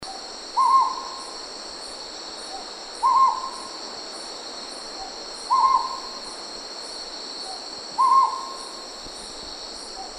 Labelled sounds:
Ryukyu Scops Owl (Otus elegans)
- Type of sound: song
- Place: Kunigami, Kunigami District, Okinawa, Japan
- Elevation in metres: 100
- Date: 2003-07-15 21:45